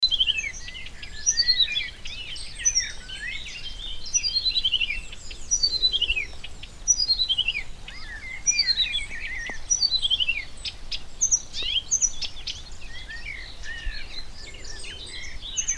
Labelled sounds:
Blyth's Reed Warbler (Acrocephalus dumetorum)
- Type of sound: song
- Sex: male
- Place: Great Britain (near Barton-upon-Humber), North Lincolnshire, England, United Kingdom
- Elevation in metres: 0
- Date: 2020-06-10 08:30
- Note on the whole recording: Bird singing in hedge on edge of ditch with rank vegetation; feeding on insects in nettles and umbellifers and reed / grasses on edge of ditch